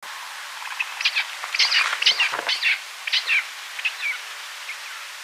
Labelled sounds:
Barbary Partridge (Alectoris barbara)
- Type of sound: call
- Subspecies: koenigi
- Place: Barranco de la Torre, Fuerteventura, Spain
- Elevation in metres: 50
- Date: 2008-03-08 11:00
- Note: calls of a bird flushed by a Common Raven